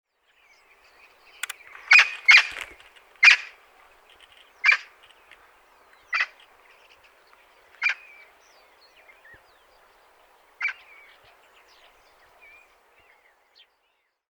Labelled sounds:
Lord Derby's Parakeet (Psittacula derbiana)
- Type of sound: flight call
- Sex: male
- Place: Poland-, Poland
- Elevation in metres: 140
- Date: 2014-09-11 06:30
- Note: Escaped bird. Adult male. Habitat: farmland. At dawn - a bird sitting on a power line, near to the 12 individuals Red-footed Falcon (Falco vespertinus). Same bird XC335903